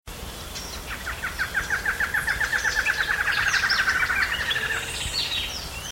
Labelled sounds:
Barred Antshrike (Thamnophilus doliatus)
- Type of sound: song
- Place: El Chiru, Cocle Province, Panama
- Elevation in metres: 30
- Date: 2008-08-11 08:00